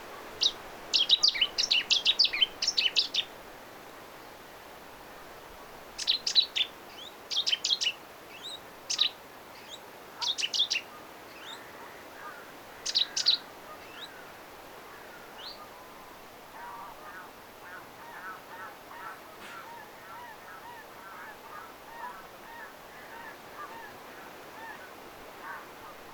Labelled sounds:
Cetti's Warbler (Cettia cetti)
- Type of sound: imitation, song
- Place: 1st screen at Otmoor RSPB, Oxfordshire, England, United Kingdom
- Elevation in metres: 60
- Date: 2021-10-03 9:56
- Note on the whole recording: Autonomous recording, bird singing from a hedge. Certain chiffchaff-like calls seem to come from the warbler. No edits, recorded using Olympus LS-P1